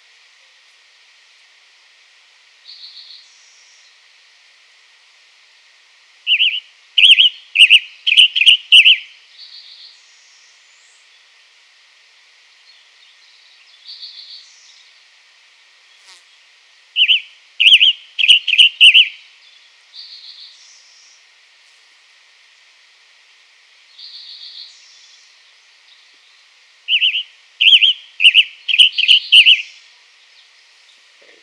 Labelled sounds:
Flame-colored Tanager (Piranga bidentata)
- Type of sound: song